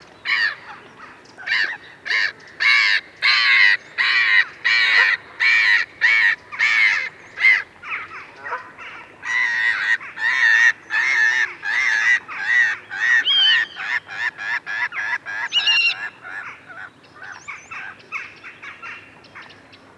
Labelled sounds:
Black-headed Gull (Chroicocephalus ridibundus)
- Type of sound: call, aggression
- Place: Capheaton, Northumberland, England, United Kingdom
- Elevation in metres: 190
- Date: 1997-09-27 08:00